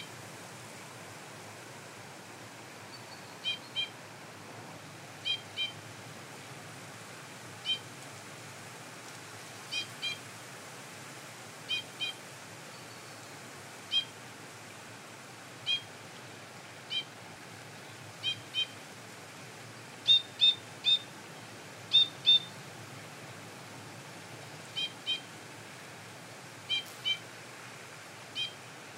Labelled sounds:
Two-barred Crossbill (Loxia leucoptera)
- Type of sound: call